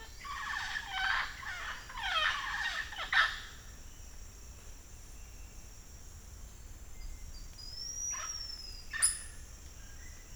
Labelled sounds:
Southern Mealy Amazon (Amazona farinosa)
- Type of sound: song